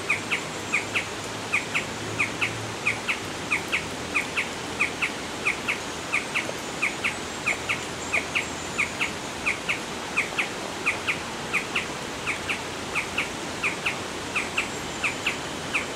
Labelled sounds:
Long-tailed Tapaculo (Scytalopus micropterus)